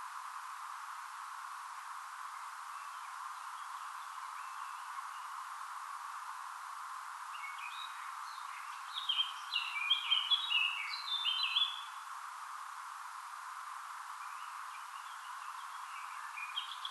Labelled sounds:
Eurasian Blackcap (Sylvia atricapilla)
- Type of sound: song